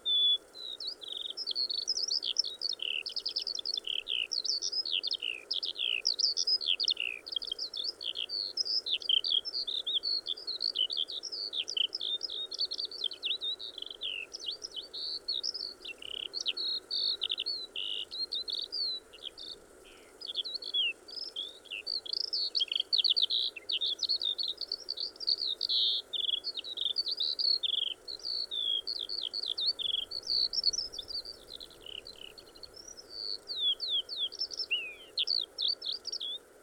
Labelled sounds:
Eurasian Skylark (Alauda arvensis)
- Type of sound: song